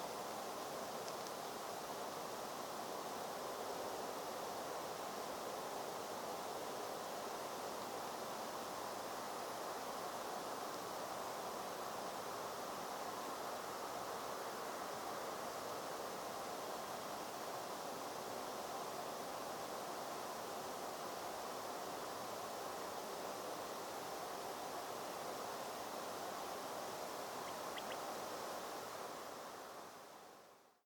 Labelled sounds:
Common Quail (Coturnix coturnix)
- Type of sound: nocturnal flight call